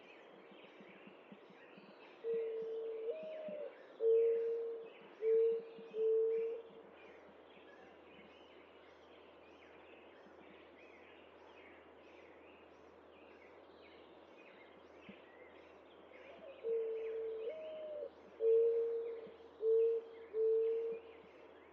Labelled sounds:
Mourning Dove (Zenaida macroura)
- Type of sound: song